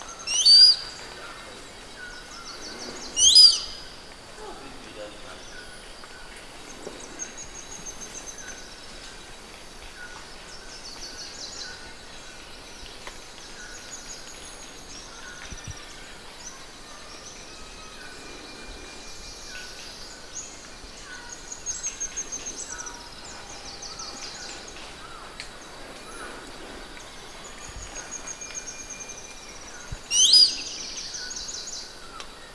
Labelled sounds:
White Hawk (Pseudastur albicollis)
- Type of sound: alarm call
- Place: Canaan (Anderson and Niger chacras trail), Peru
- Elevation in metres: 2000
- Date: 2022-07-08 09:00